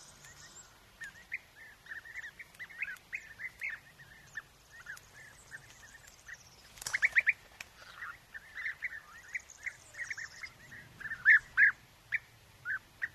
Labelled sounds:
European Bee-eater (Merops apiaster)